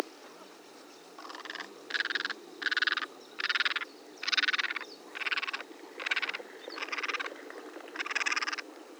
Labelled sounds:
Great Egret (Ardea alba)
- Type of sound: call, flight call
- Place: Arrondissement du Havre (near Saint-Vigor-d'Ymonville), Seine-Maritime, Normandy, France
- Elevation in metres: 0
- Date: 2024-04-12 18:48